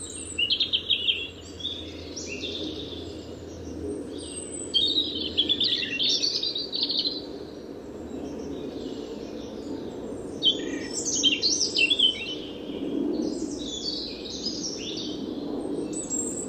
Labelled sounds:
European Robin (Erithacus rubecula)
- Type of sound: song